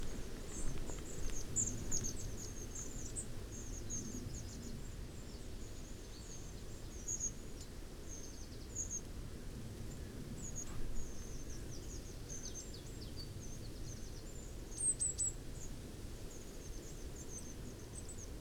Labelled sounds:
Long-tailed Tit (Aegithalos caudatus)
- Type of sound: call, flight call
- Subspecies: rosaceus
- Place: Ryedale District, (near Helperthorpe), North Yorkshire, England, United Kingdom
- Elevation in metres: 80
- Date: 2019-08-30 07:31